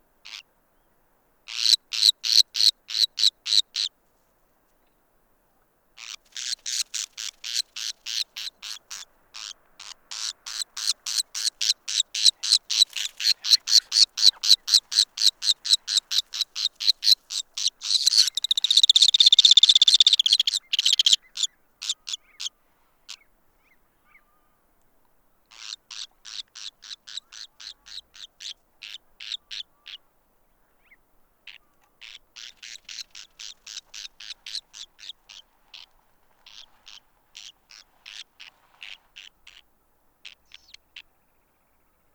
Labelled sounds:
White-bellied Cinclodes (Cinclodes palliatus)